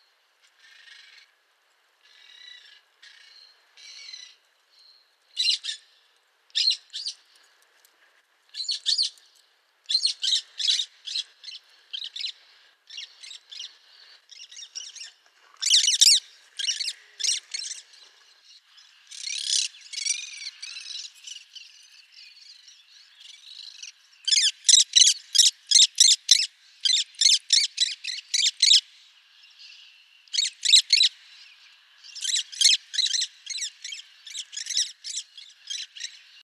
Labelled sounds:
Cliff Parakeet (Myiopsitta luchsi)
- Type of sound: call